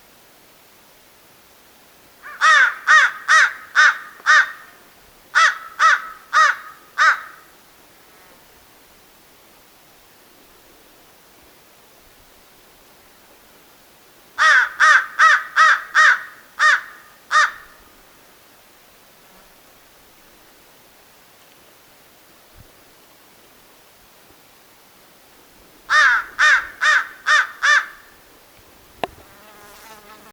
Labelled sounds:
American Crow (Corvus brachyrhynchos)
- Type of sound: call